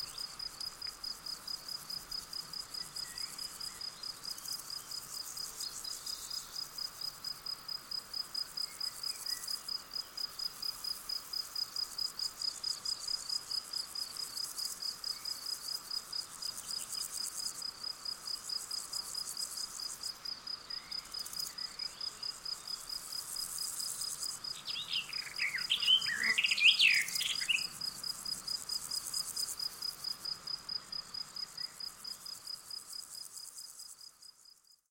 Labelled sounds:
Garden Warbler (Sylvia borin)
- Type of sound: song